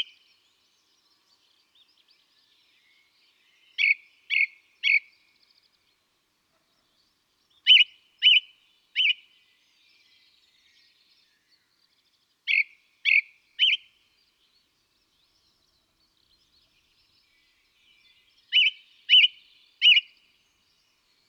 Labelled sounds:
Ring Ouzel (Turdus torquatus)
- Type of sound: song